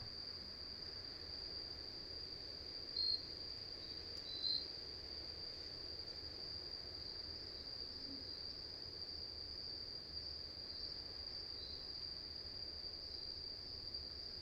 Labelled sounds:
Great Horned Owl (Bubo virginianus)
- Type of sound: call